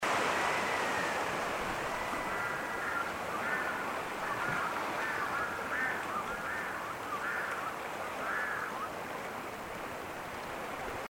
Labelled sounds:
Red-throated Loon (Gavia stellata)
- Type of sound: song
- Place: West beach, Calvert Island, BC, Canada
- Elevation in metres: 0
- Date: 2014-06-06 09:00
- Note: pair on the water